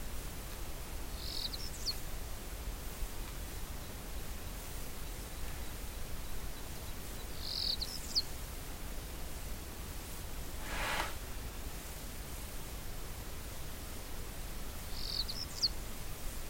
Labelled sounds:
Cinnamon-breasted Bunting (Emberiza tahapisi)
- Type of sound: song
- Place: Graaff-Reinet, Western District, Eastern Cape, South Africa
- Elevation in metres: 950
- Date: 2017-03-28 12:00